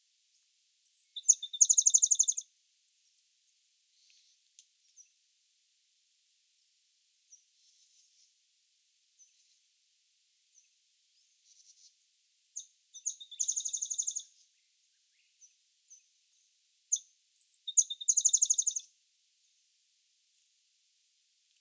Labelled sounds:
Rufous-winged Sparrow (Peucaea carpalis)
- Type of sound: song
- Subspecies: bangsi
- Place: Minas Mordor, Sinaloa, Mexico
- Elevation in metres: 50
- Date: 2020-03-14 08:30